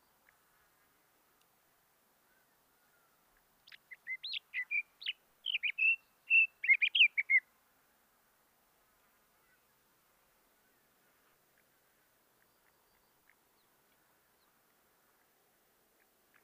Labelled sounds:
Sage Thrasher (Oreoscoptes montanus)
- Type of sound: song